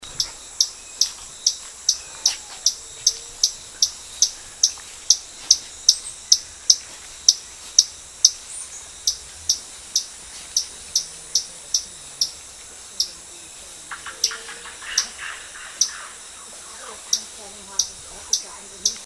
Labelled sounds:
Common Tody-Flycatcher (Todirostrum cinereum)
- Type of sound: call
- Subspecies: wetmorei
- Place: Bosque del Rio Tigre Lodge, Osa Peninsula, Costa Rica
- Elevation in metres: 100
- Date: 2012-07-02